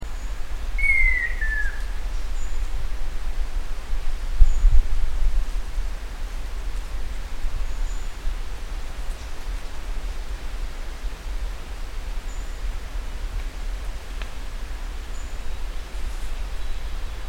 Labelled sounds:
Long-tailed Manakin (Chiroxiphia linearis)
- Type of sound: call
- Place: pm Mexico Mexico, Chiapas El Triunfo
- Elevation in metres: 1400
- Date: 2012-02-27 13:40